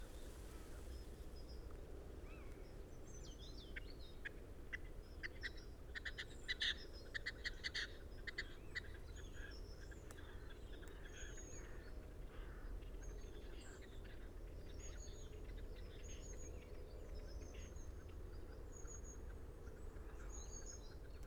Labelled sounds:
Red-legged Partridge (Alectoris rufa)
- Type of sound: call
- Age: adult
- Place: Ryedale District (near West Lutton), North Yorkshire, England, United Kingdom
- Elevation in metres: 90
- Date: 2020-10-09 07:09
- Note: Red-legged partridge call ... dpa 4060s in parabolic to MixPre3 ... not edited ... background noise